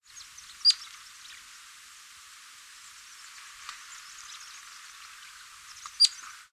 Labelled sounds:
Giant Hummingbird (Patagona gigas)